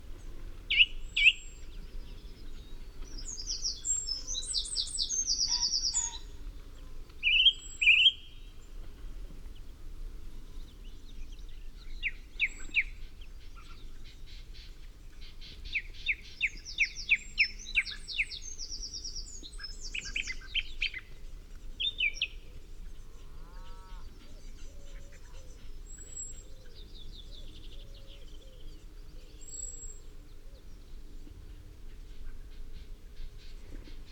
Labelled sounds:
Song Thrush (Turdus philomelos)
- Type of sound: song
- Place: Ryedale District (near West Lutton), North Yorkshire, England, United Kingdom
- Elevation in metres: 90
- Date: 2007-06-03